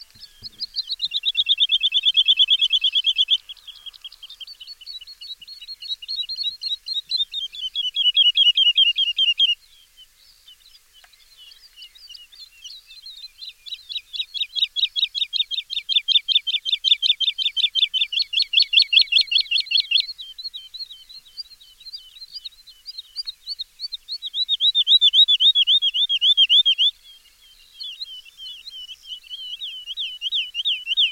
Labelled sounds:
Woodlark (Lullula arborea)
- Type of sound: song
- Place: Trévillach, Pyrénées-Orientales, Occitanie, France
- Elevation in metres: 600
- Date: 2017-05-27 09:00